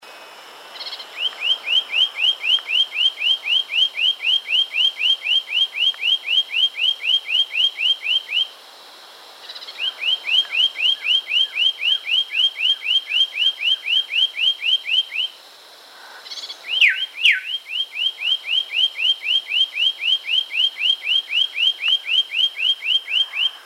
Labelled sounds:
Grey-chested Greenlet (Hylophilus semicinereus)
- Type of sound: song
- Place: Alta Floresta, MT. Road to Rio Teles Pires, Brazil
- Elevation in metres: 220
- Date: 2000-09-16 15:45
- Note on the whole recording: Fazenda Cristalino - in trees (8m up) beside road through cleared terra firme forest